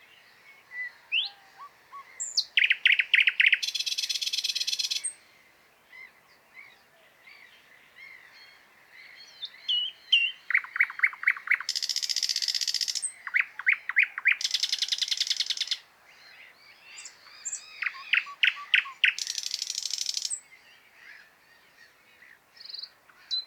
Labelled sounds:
Thrush Nightingale (Luscinia luscinia)
- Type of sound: song